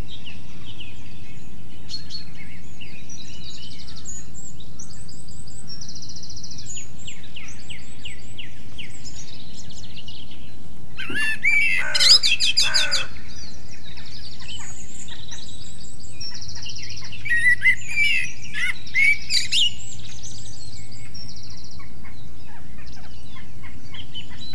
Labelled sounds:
Common Blackbird (Turdus merula)
- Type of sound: song